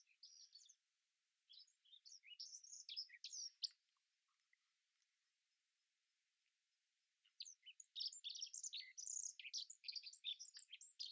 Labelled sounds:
Black-faced Bunting (Emberiza spodocephala)
- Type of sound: song